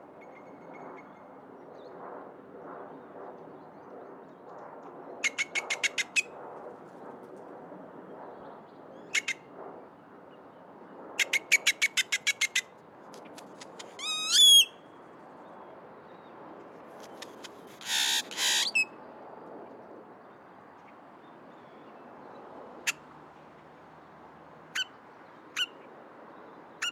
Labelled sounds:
Great-tailed Grackle (Quiscalus mexicanus)